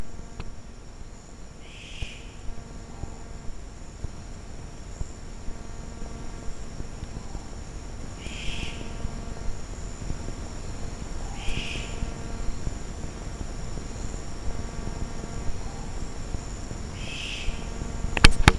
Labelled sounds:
Andaman Masked Owl (Tyto deroepstorffi)
- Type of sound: call
- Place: Chalis Ek, North Andaman, India
- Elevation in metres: 100
- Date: 2011-01-15
- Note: The bird was heard for two subsequent days after which the call was not heard